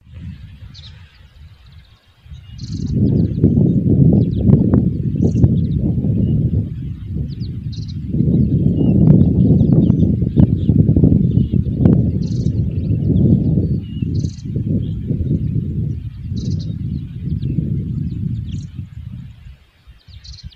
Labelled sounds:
Speckle-fronted Weaver (Sporopipes frontalis)
- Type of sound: call
- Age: adult
- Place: Road past Amboseli sopa lodge, Amboseli Np, Kenya
- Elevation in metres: 1300
- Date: 2021-05-08 9:35